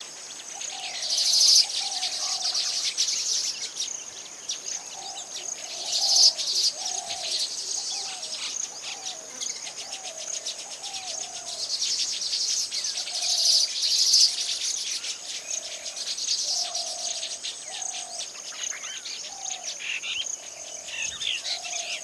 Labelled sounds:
Baya Weaver (Ploceus philippinus)
- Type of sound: call
- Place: Tissamaharama, Hambantota, Southern Province, Sri Lanka
- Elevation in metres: 60
- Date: 2015-01-19 08:00
- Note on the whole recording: nesting colony (ID confirmed by local guide)